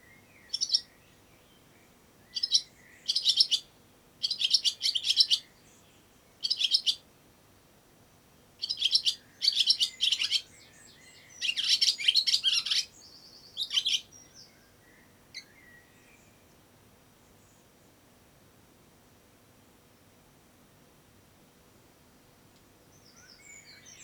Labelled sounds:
Barn Swallow (Hirundo rustica)
- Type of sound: call
- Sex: male
- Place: Ryedale District (near Helperthorpe), North Yorkshire, England, United Kingdom
- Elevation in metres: 80
- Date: 2014-06-23 04:25
- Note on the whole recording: Barn swallow calls ... not filtered ... Olympus LS 11 integral mics ... bird sitting some 10m from nest